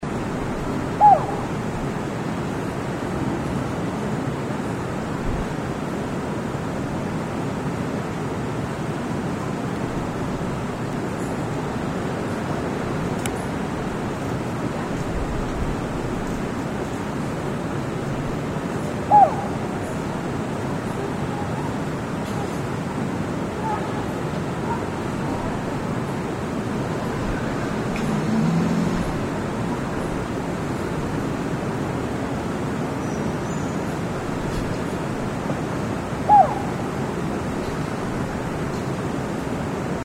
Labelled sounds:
Collared Scops Owl (Otus lettia)
- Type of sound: song
- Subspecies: glabripes
- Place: National Taiwan University, Taipei City, Taiwan
- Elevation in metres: 20
- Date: 2009-11-06 19:30